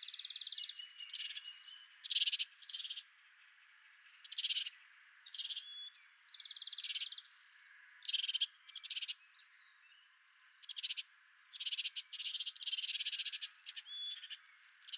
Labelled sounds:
Juniper Titmouse (Baeolophus ridgwayi)